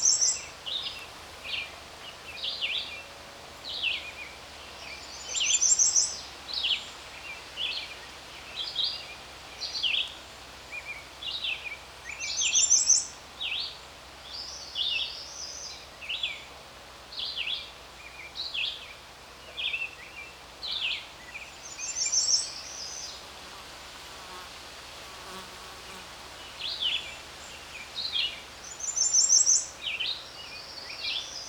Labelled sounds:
American Redstart (Setophaga ruticilla)
- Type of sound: song